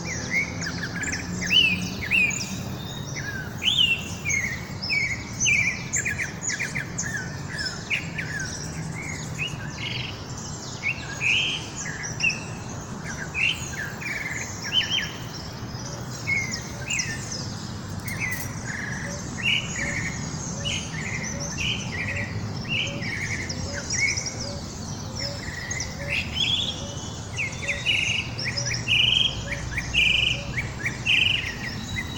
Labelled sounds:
Tropical Mockingbird (Mimus gilvus)
- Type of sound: song